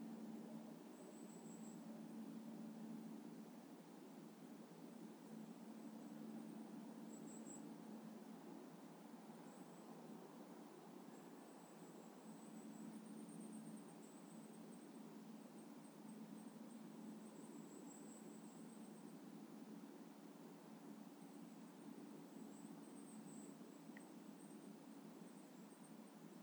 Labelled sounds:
Goldcrest (Regulus regulus)
- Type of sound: call